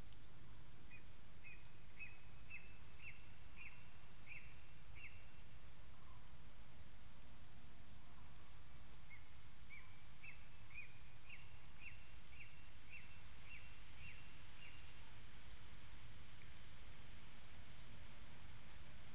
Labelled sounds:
Greater Spotted Eagle (Clanga clanga)